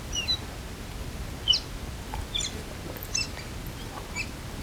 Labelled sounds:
Scarlet-chested Parrot (Neophema splendida)
- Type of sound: call
- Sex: male
- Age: juvenile
- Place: Gluepot, Pastoral Unincorporated Area, South Australia, Australia
- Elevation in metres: 60
- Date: 2023-03-19 11:30
- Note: Quite a few Scarlet-chested Parrots perched up and some individuals perched on dead branches. One calling in the audio